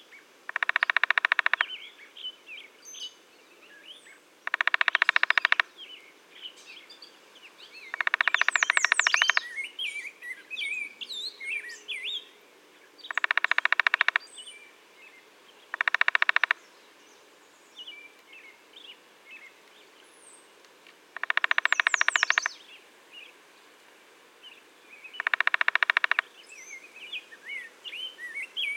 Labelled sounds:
Downy Woodpecker (Dryobates pubescens)
- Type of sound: drumming